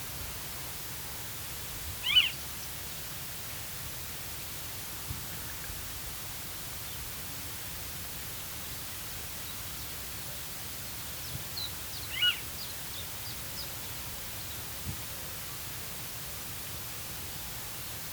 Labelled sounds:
Western Marsh Harrier (Circus aeruginosus)
- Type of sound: flight call
- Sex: male
- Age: adult
- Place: Miajadas (near Madrigalejo), Cáceres, Extremadura, Spain
- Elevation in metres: 300
- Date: 2020-02-08 11:00
- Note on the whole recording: High-pass 500hz Normalized -12db